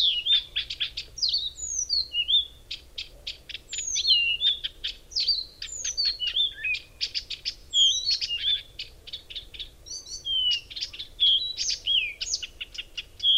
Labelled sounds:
Blyth's Reed Warbler (Acrocephalus dumetorum)